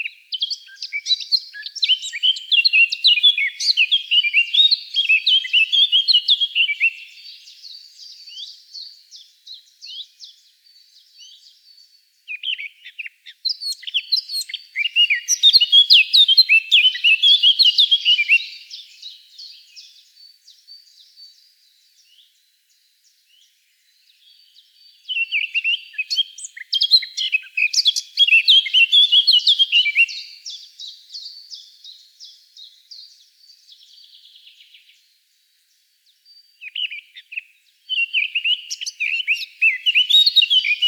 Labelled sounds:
Eurasian Blackcap (Sylvia atricapilla)
- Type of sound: song